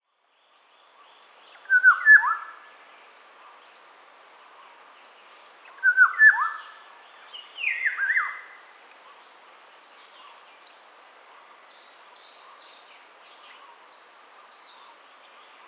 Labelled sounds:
Maroon Oriole (Oriolus traillii)
- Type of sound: song
- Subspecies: traillii
- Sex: female
- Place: Jeep track 2km NE of Sun Ju, Doi Lang, Thailand
- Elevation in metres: 2100
- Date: 2019-02-22 09:18